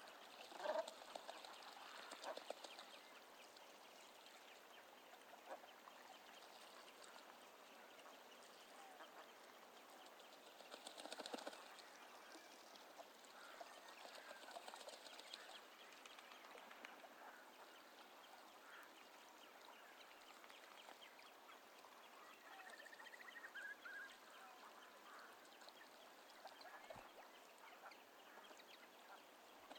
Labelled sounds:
Brant Goose (Branta bernicla)
- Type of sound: call